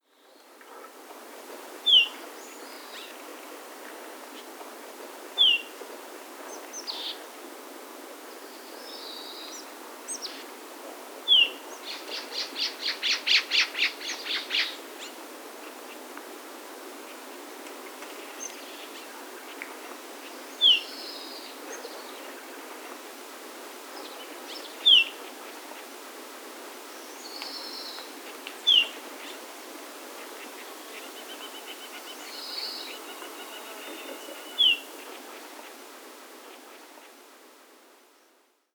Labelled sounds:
Olive Warbler (Peucedramus taeniatus)
- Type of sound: call, teer
- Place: Gila National Forest (near Winston), Sierra County, New Mexico, United States
- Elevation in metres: 2300
- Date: 2019-08-25 9:04
- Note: (Recorded with Marantz PMD 661, Sennheiser ME66 short shotgun microphone)